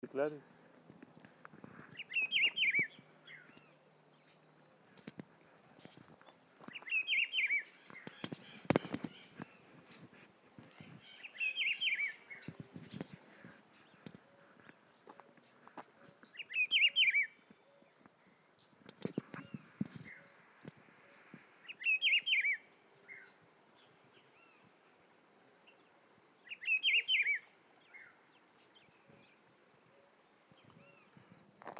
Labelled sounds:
Rufous-browed Peppershrike (Cyclarhis gujanensis)
- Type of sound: song
- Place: Alto Paraiso, Goias, Brazil
- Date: 2013-09-17 8:10